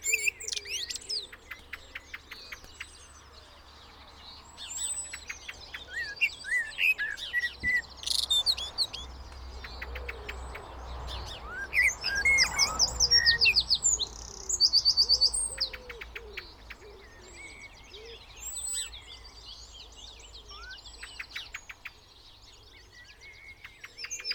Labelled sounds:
Common Blackbird (Turdus merula)